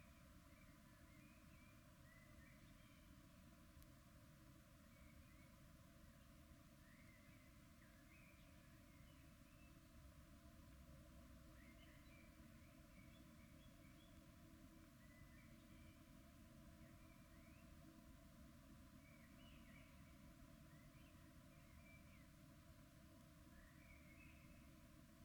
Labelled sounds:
Common Blackbird (Turdus merula)
- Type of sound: dawn song